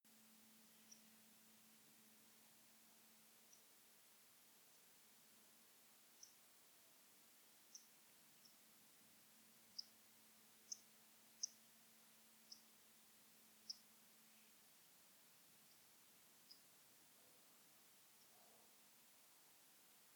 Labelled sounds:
Yellowhammer (Emberiza citrinella)
- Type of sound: flight call
- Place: Hoenderloo, Ede, Gelderland, Netherlands
- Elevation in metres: 50
- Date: 2016-09-20 08:02